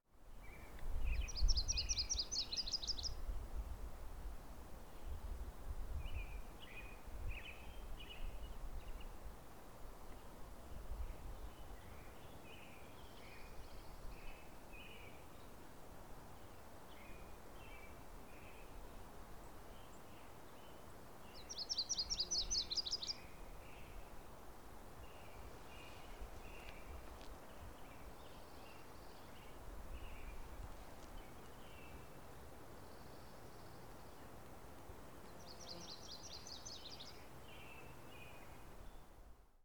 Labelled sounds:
Virginia's Warbler (Leiothlypis virginiae)
- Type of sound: song
- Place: Old La Veta Pass, Huerfano County, Colorado, United States
- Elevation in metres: 2800
- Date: 2016-06-11 15:11
- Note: Singing from Oak Scrub